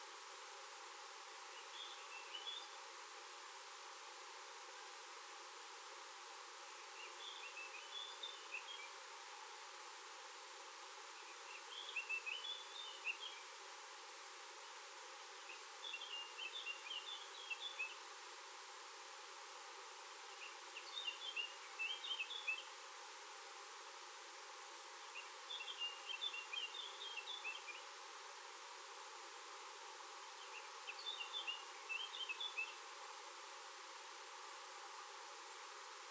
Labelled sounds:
Eurasian Blackcap (Sylvia atricapilla)
- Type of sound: song
- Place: Bobingen / Schwettinger -in Bayern, Germany
- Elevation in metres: 516
- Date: 2018-07-11